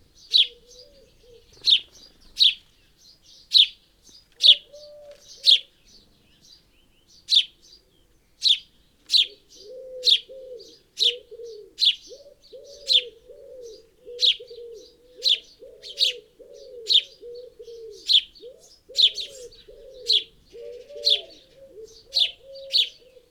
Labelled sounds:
Eurasian Tree Sparrow (Passer montanus)
- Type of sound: call